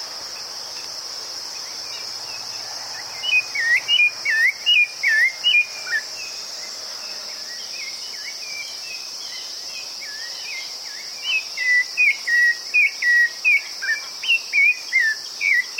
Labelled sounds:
Rufous-bellied Thrush (Turdus rufiventris)
- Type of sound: song